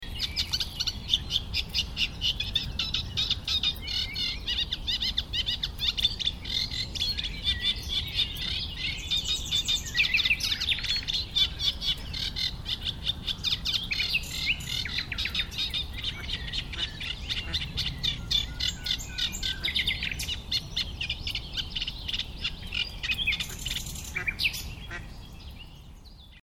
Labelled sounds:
Eurasian Reed Warbler (Acrocephalus scirpaceus)
- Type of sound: Song
- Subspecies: scirpaceus
- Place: Crassy, Divonne, Ain, France
- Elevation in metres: 430
- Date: 2012-05-18 11:00